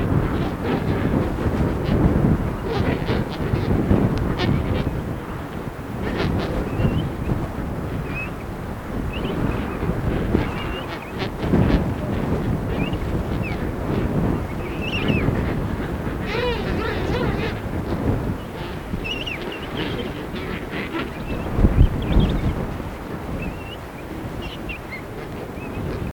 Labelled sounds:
King Penguin (Aptenodytes patagonicus)
- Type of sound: call